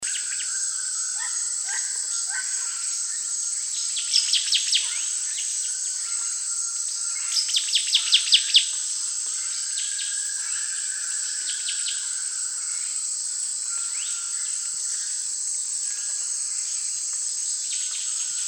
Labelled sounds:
Yellow-green Grosbeak (Caryothraustes canadensis)
- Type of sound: call, song
- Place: 10km southeast of Borba, AM, Brazil
- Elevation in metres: 40
- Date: 2004-08-11 16:57
- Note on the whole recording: terra firme forest - natural sounds of flock of about 10 birds